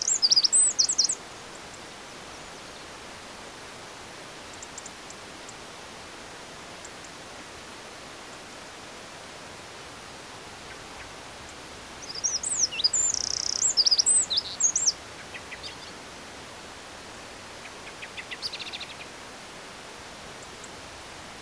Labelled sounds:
Eurasian Wren (Troglodytes troglodytes)
- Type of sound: song